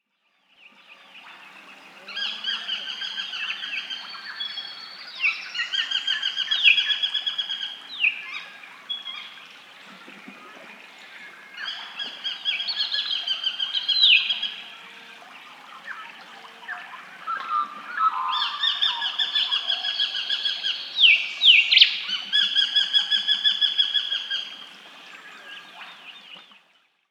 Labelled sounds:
Brown Goshawk (Accipiter fasciatus)
- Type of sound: call
- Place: Dunn's Swamp, Wollemi National Park, New South Wales, Australia
- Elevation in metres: 650
- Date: 2016-10-24 08:00